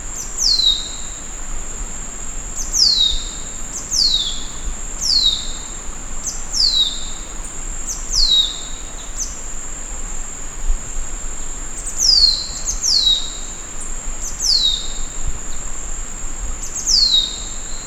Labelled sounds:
White-throated Shrike-Tanager (Lanio leucothorax)
- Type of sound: song